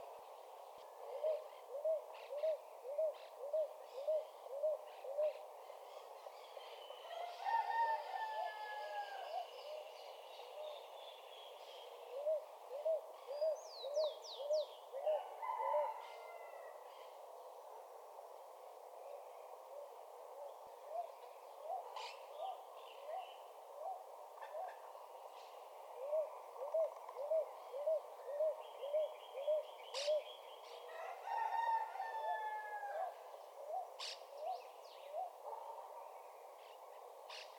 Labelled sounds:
Picui Ground Dove (Columbina picui)
- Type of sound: song
- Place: José de la Quintana, Santa María, Córdoba, Argentina
- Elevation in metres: 500
- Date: 2023-07-29 09:00